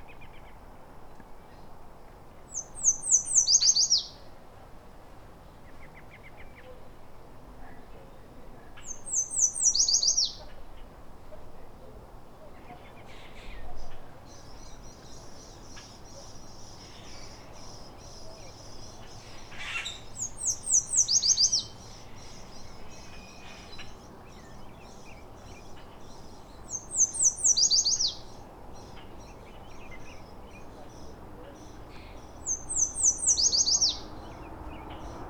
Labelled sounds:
American Yellow Warbler (Setophaga aestiva)
- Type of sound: song